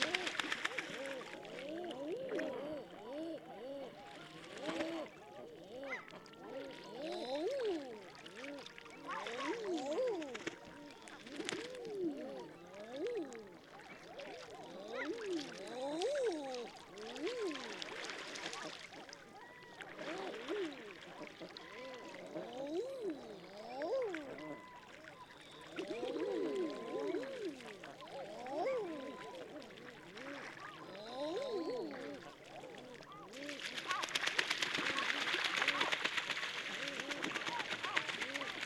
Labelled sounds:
Common Eider (Somateria mollissima)
- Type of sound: call